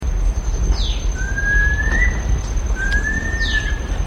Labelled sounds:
Barred Puffbird (Nystalus radiatus)
- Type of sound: song
- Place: Esmeraldas: Mache-Chindul Hills: Estación Biológica Jatun Sacha Bilsa, Ecuador
- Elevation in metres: 550
- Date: 1999-10-20 09:00